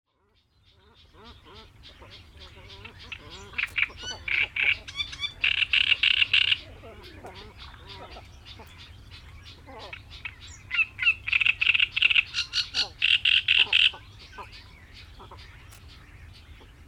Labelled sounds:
Great Reed Warbler (Acrocephalus arundinaceus)
- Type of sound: song
- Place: Skarvesøen, Nordstrand, Skagen, Frederikshavn Municipality, North Denmark Region, Denmark
- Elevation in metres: 0
- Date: 2020-06-05 17:30